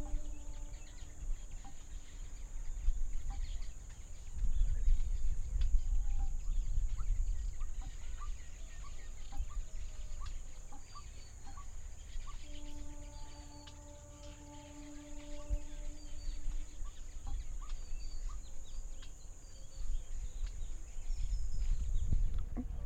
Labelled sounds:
Black Bittern (Ixobrychus flavicollis)
- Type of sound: call